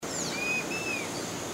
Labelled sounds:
Yellow-crowned Tyrannulet (Tyrannulus elatus)
- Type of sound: call
- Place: Country Inn & Suites, Panama City, Panama
- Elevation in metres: 1
- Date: 2009-01-16
- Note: In the grounds of the hotel next to the Panama canal